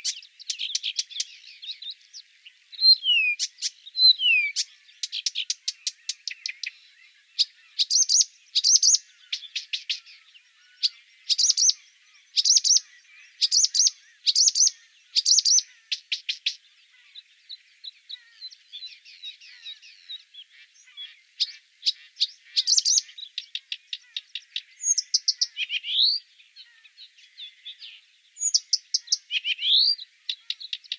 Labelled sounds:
Blyth's Reed Warbler (Acrocephalus dumetorum)
- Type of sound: song